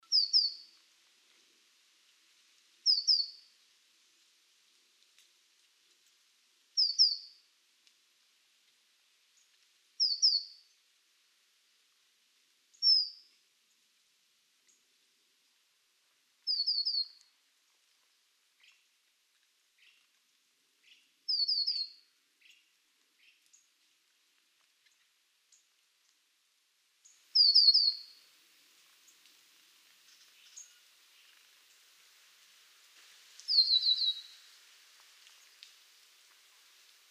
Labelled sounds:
West Mexican Euphonia (Euphonia godmani)
- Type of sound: call
- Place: Cañón Cieneguilla, Alamos, Sonora, MX, Mexico
- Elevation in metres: 400
- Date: 2014-12-17 10:01
- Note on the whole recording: two male Scrub Euphonia giving a variety of calls (1-5 notes); different (No 2) from recorded earlier; interval shortened by 50 seconds at 0:32; godmani